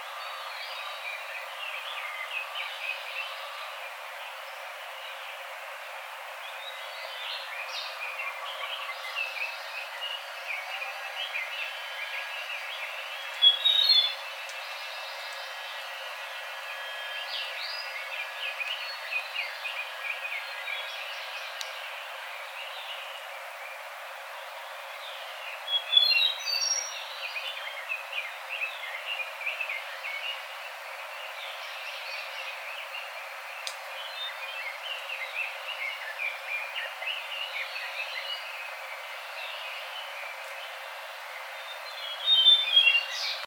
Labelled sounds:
White-tailed Robin (Myiomela leucura)
- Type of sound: song